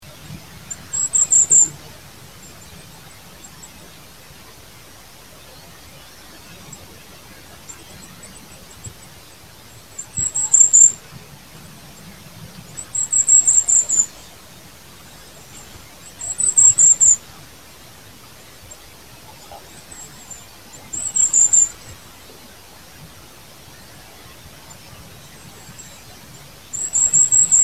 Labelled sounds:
Goldcrest (Regulus regulus)
- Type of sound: call
- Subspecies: regulus
- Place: Dabravata, Strelcha, Pazardzhik Province, Bulgaria
- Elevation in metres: 480
- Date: 2015-10-14 16:19